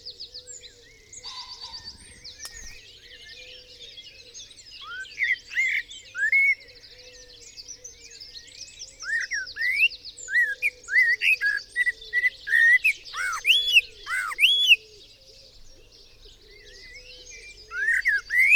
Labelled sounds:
Common Blackbird (Turdus merula)